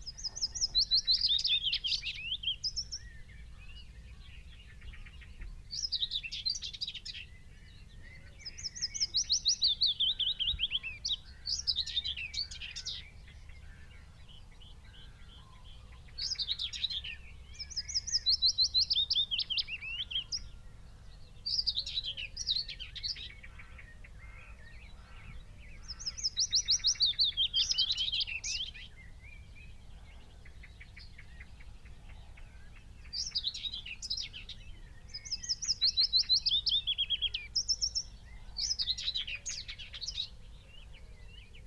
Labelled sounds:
Willow Warbler (Phylloscopus trochilus)
- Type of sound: song